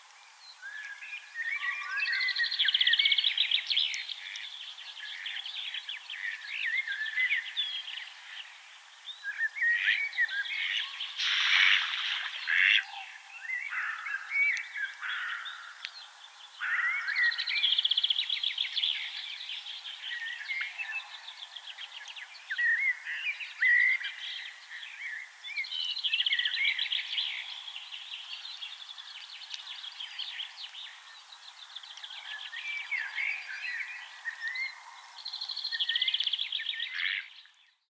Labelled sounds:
Common Blackbird (Turdus merula)
- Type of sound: song